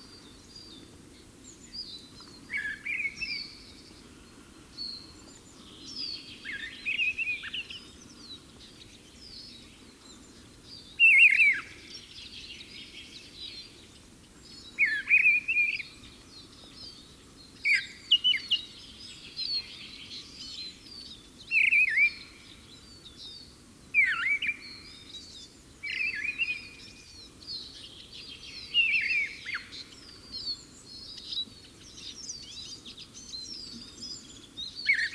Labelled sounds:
Mistle Thrush (Turdus viscivorus)
- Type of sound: song